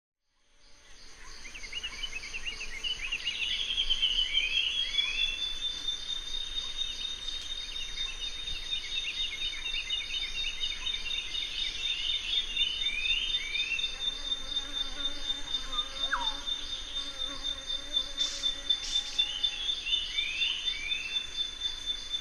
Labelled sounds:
Olive-green Camaroptera (Camaroptera chloronota)